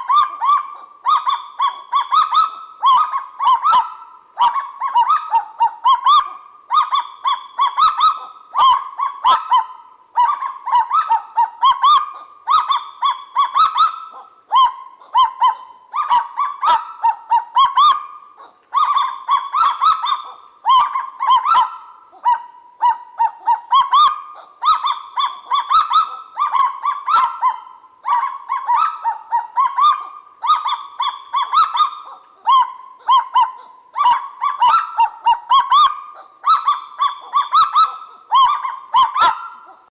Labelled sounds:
Kagu (Rhynochetos jubatus)
- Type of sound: song